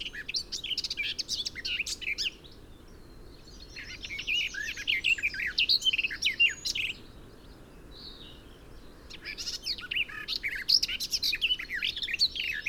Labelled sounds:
Garden Warbler (Sylvia borin)
- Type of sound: song